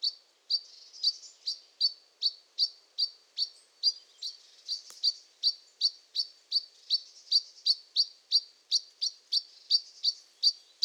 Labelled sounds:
European Pied Flycatcher (Ficedula hypoleuca)